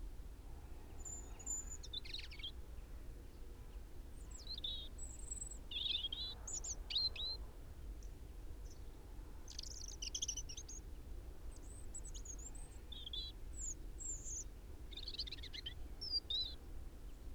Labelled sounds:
European Robin (Erithacus rubecula)
- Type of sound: song